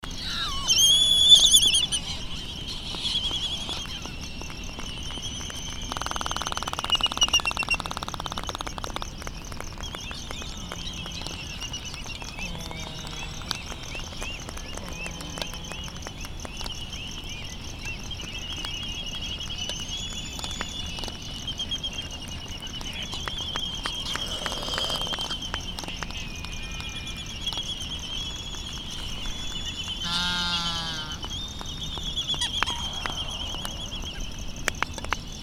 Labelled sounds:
Laysan Albatross (Phoebastria immutabilis)
- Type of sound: begging call, call, song
- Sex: female, male
- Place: Sand Island Midway Atoll, United States
- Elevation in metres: 10
- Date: 2012-03-14 04:20
- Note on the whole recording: Laysan albatross group dance ... open mics